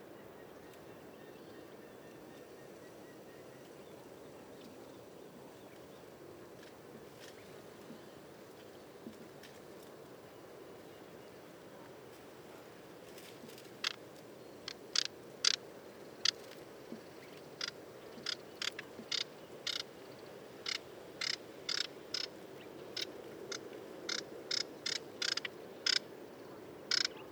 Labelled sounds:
Wrentit (Chamaea fasciata)